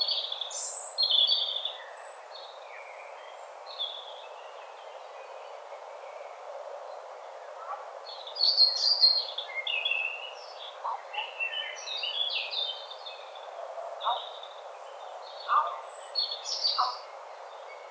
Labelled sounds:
European Robin (Erithacus rubecula)
- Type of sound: song